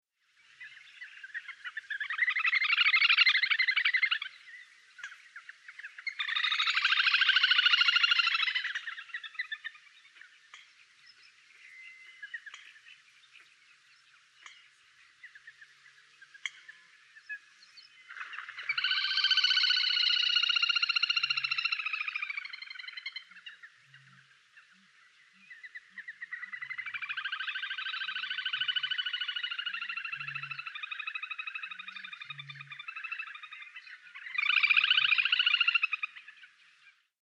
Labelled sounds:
Little Grebe (Tachybaptus ruficollis)
- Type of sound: song
- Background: Meerkoet)
- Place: Lauwersmeer, Groningen, Netherlands
- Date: 2007-05-17 20:20
- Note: Territorial trills in duet